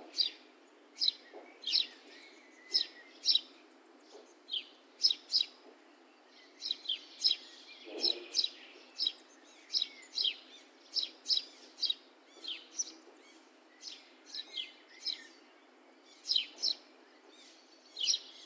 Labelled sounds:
House Sparrow (Passer domesticus)